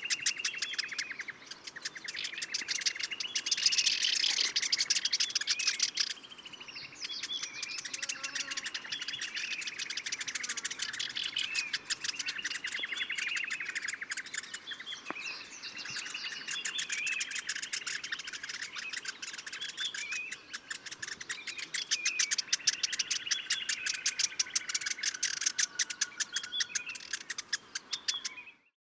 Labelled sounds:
Buff-bellied Warbler (Phyllolais pulchella)
- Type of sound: call